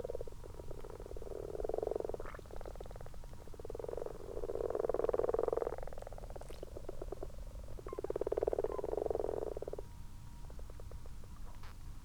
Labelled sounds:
Common Frog (Rana temporaria)
- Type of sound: advertisement call